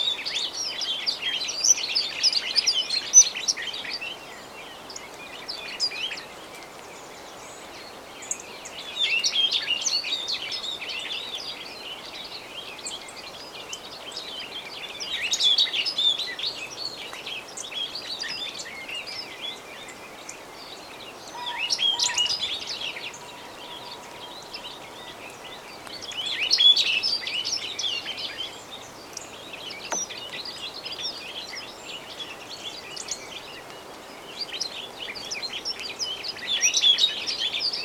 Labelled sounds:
Rustic Bunting (Emberiza rustica)
- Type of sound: song